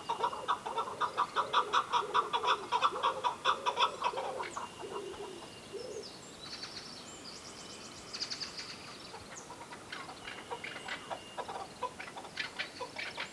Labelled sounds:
Chukar Partridge (Alectoris chukar)
- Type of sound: song